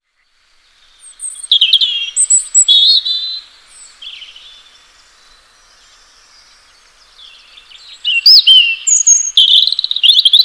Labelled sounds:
European Robin (Erithacus rubecula)
- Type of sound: song
- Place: East Hertfordshire District, Hertfordshire, England, United Kingdom
- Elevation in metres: 90
- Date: 2024-03-21 08:32